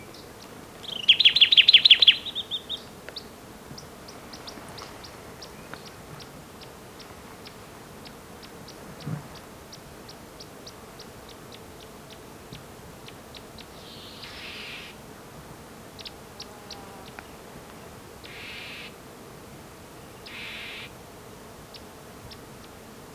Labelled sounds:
Western Rock Nuthatch (Sitta neumayer)
- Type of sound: call, song
- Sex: female, male
- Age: adult
- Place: Cambazli, Silifke, Mersin, Turkey
- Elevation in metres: 950
- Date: 2023-05-05 06:30